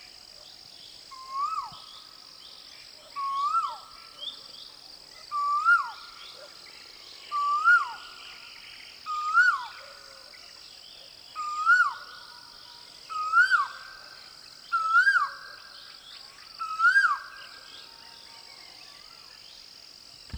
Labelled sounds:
Asian Koel (Eudynamys scolopaceus)
- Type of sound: song
- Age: adult
- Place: Petchaburi, Kaeng Krachan, Kum Nang Phaya Resort and environment, Thailand
- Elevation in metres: 220
- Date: 2023-02-07 07:37